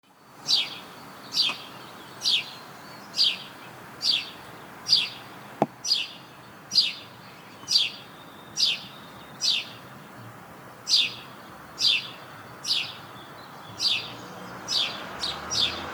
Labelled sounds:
House Sparrow (Passer domesticus)
- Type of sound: song
- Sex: male
- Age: adult
- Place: Great Britain (near Wembley), Greater London, England, United Kingdom
- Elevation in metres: 60
- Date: 2021-04-11 07:00